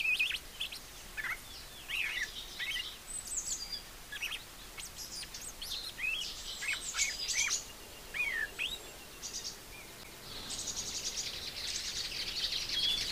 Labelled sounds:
Song Thrush (Turdus philomelos)
- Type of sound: subsong